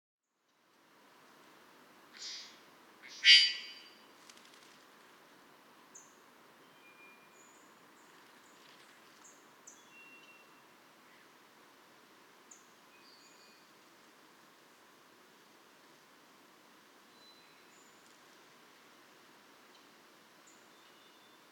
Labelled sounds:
Three-wattled Bellbird (Procnias tricarunculatus)
- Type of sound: song
- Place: Finca Lerida, Panama
- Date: 2015-03-03 16:00